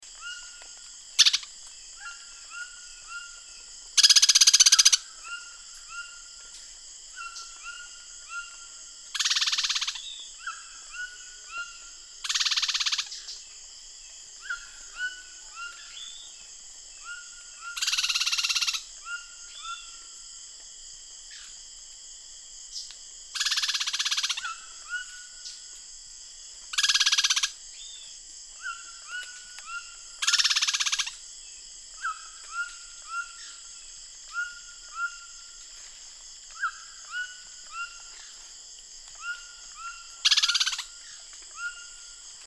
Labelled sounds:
Black-headed Antbird (Percnostola rufifrons)
- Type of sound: call
- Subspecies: minor
- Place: Mitu, Vaupes, Colombia
- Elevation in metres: 190
- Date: 2011-06-08 10:40
- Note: rattle call from one of a pair of birds in response to playback. I believe (but am not sure) that the male is giving these calls